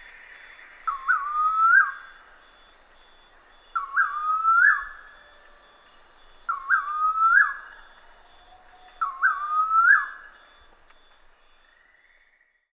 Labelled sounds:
Silky-tailed Nightjar (Antrostomus sericocaudatus)
- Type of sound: canto